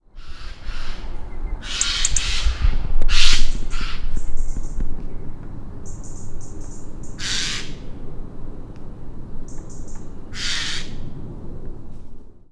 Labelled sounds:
Eurasian Jay (Garrulus glandarius)
- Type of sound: call
- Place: Barraux (Isere), France
- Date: 2012-08-20